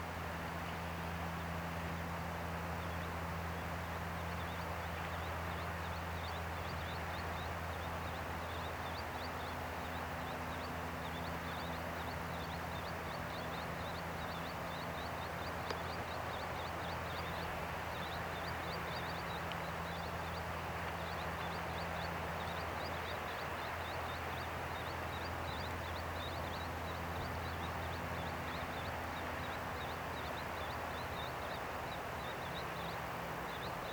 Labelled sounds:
Green Sandpiper (Tringa ochropus)
- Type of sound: flight call, nocturnal flight call
- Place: Ouessant, Finistère, Bretagne, France
- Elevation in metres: 30
- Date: 2020-08-17 01:00